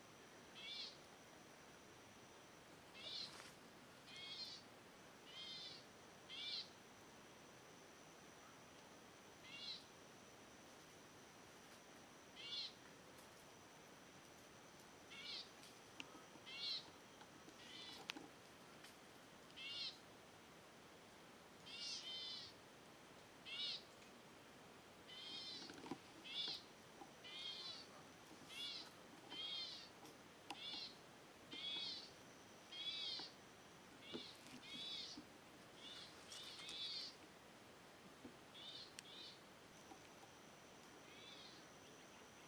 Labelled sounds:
Masked Gnatcatcher (Polioptila dumicola)
- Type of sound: call
- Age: adult
- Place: Condomínio Mansões do Araguaia - Nova Crixás, Goiás, Brazil
- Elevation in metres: 240
- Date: 2023-10-14 15:51
- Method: in the hand